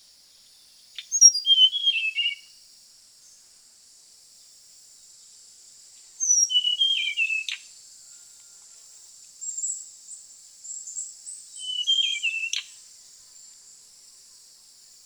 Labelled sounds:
Banggai Jungle Flycatcher (Cyornis pelingensis)
- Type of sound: song